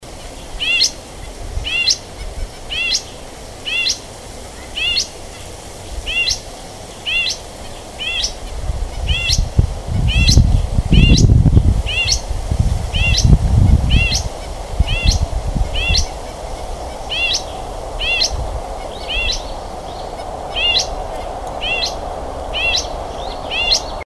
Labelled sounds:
Olive Bulbul (Iole viridescens)
- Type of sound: call
- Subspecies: cinnamomeoventris
- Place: Ban Nai Chong, Tambon Thab Prik, Amphoe Mueang Krabi, Chang Wat Krabi, Thailand
- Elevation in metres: 190
- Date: 2013-02-09 11:00